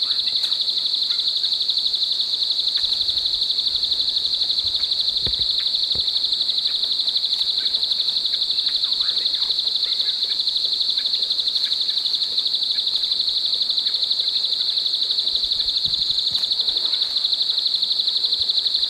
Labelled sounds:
Tanzanian Illadopsis (Illadopsis distans)
- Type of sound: call